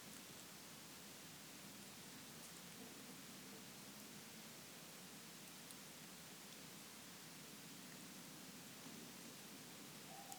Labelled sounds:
Tawny Owl (Strix aluco)
- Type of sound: song